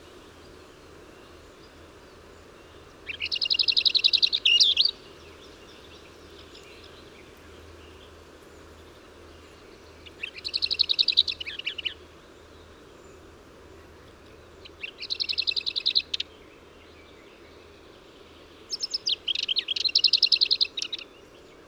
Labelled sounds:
Lesser Whitethroat (Curruca curruca)
- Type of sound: song